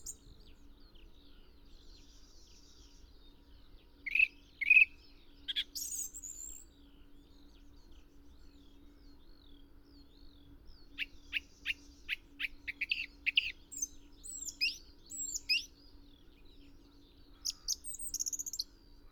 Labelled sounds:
Song Thrush (Turdus philomelos)
- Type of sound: song